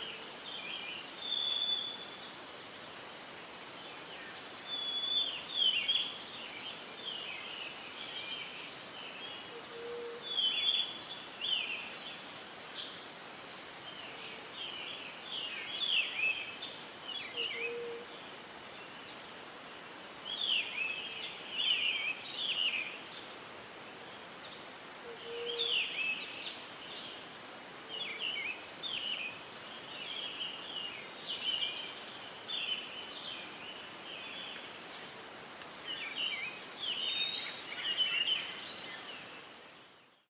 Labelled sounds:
Plumbeous-backed Thrush (Turdus reevei)
- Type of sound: song